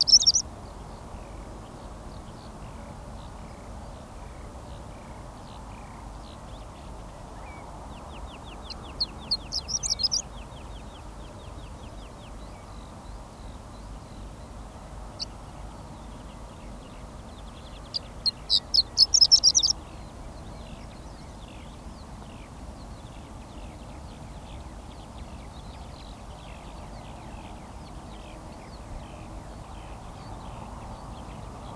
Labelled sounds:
Horned Lark (Eremophila alpestris)
- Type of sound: song